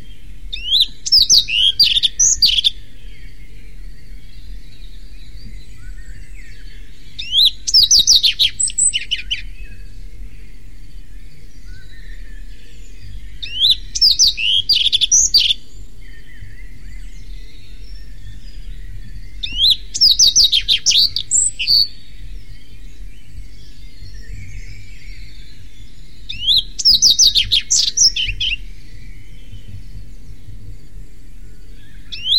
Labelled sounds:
Common Redstart (Phoenicurus phoenicurus)
- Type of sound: song